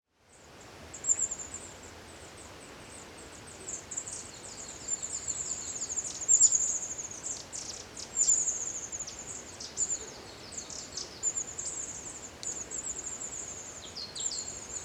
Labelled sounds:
Rufous-fronted Bushtit (Aegithalos iouschistos)
- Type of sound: call
- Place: Polangpati, Rasuwa, Bagmati Province, Nepal
- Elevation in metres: 3100
- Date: 2023-03-05 09:00